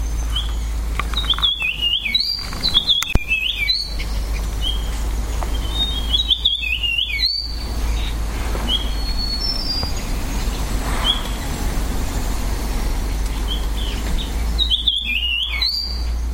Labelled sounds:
Mountain Fulvetta (Alcippe peracensis)
- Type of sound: song
- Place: Fraser's Hill, Pahang, Malaysia
- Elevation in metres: 1200
- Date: 2012-11-03 11:08